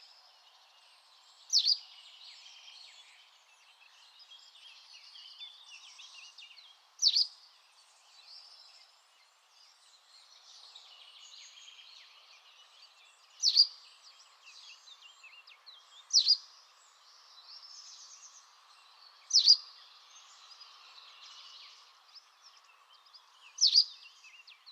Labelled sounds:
White Wagtail (Motacilla alba)
- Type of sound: song